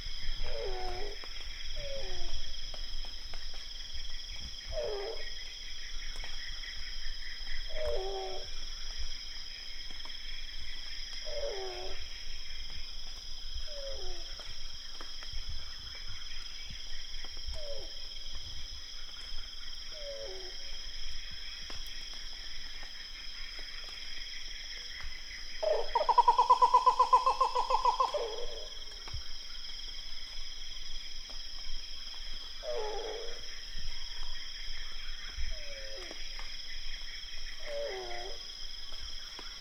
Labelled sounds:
Great Blue Turaco (Corythaeola cristata)